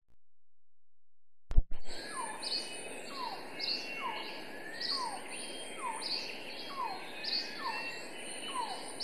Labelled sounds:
Resplendent Quetzal (Pharomachrus mocinno)
- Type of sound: song
- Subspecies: costaricensis
- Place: Sendero Los Quetzales, Chiriqui Province, Panama
- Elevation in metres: 2400
- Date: 2012-03-12 07:00